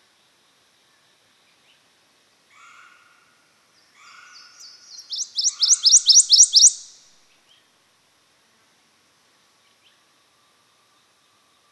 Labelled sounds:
Prothonotary Warbler (Protonotaria citrea)